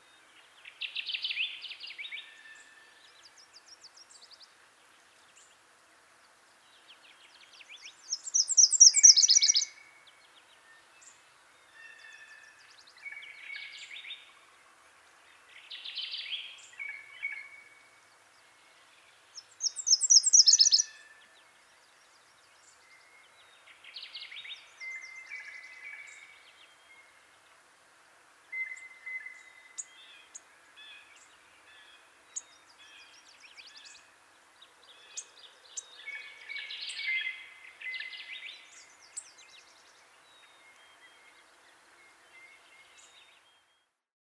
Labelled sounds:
Nashville Warbler (Leiothlypis ruficapilla)